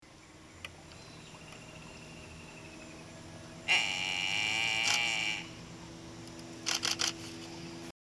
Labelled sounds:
Black-collared Hawk (Busarellus nigricollis)
- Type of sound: call
- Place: Rio Santa Catalina, Delta Amacuro, Venezuela
- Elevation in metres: 10
- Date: 2014-04-13 08:00
- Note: bird calling from a small stream connected to Rio Santa Catalina in the gallery forest - camera clicking after the call